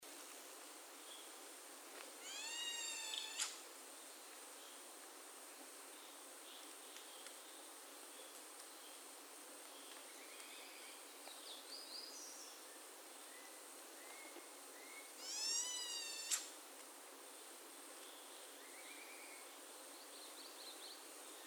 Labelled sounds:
White-throated Woodcreeper (Xiphocolaptes albicollis)
- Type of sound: call, song
- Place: Caetes, Espirito Santo, Brazil
- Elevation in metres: 1150
- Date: 2006-10-26 10:25